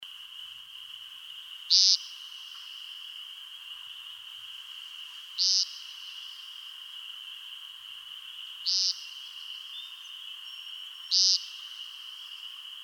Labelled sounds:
American Woodcock (Scolopax minor)
- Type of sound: song
- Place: Cranberry Lake Park, Oakland County, Michigan, United States
- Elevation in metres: 300
- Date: 2016-04-22 20:30
- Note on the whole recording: Peet initial call. Same bird as XC313737